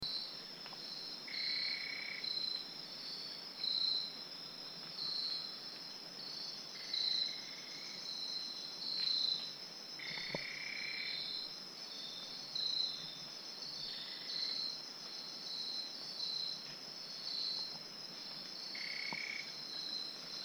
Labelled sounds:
Yellow Tyrannulet (Capsiempis flaveola)
- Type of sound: call
- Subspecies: flaveola
- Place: Santa Cruz Cabrália, Bahia, Brazil
- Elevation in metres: 130
- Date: 2013-05-11 06:30
- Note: FNJV 30076 - Casa da Floresta